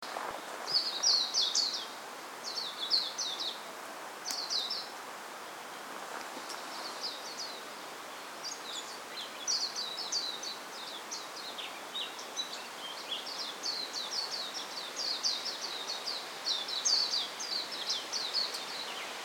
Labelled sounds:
Chestnut-flanked White-eye (Zosterops erythropleurus)
- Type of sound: song
- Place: Komsomolsky District, Khabarovsk Krai, Russian Federation
- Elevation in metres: 40
- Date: 2013-06-10 12:00